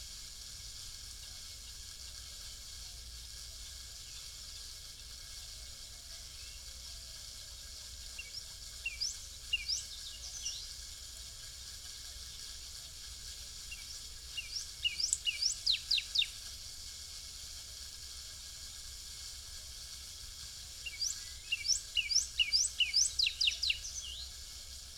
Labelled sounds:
Northern Cardinal (Cardinalis cardinalis)
- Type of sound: song